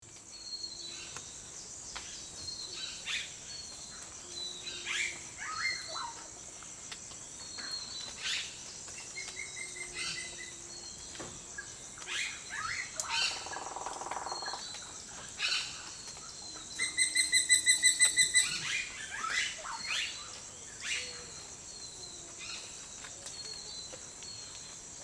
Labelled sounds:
Spot-breasted Woodpecker (Colaptes punctigula)
- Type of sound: drumming, song
- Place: Cano Abujene - Delta Amacuro, Venezuela
- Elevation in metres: 20
- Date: 2013-08-27 06:30
- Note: bird singing and drumming close to cabins of Bujana Lodge